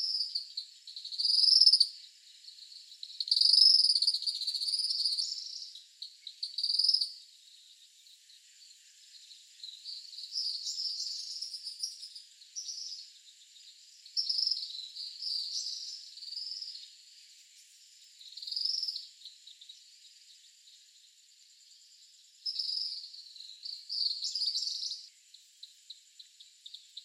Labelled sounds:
Tropical Kingbird (Tyrannus melancholicus)
- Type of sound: vesper calling